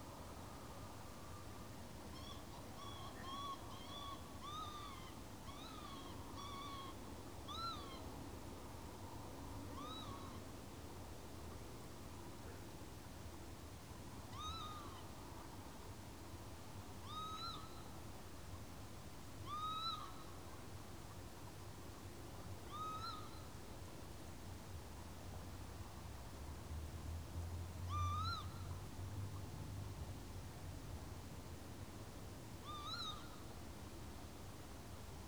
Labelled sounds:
Northern Lapwing (Vanellus vanellus)
- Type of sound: call, flight call, nocturnal flight call
- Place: Arrondissement de la Rochelle (near Saint-Xandre), Charente-Maritime, Nouvelle-Aquitaine, France
- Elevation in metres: 20
- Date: 2024-02-28 00:53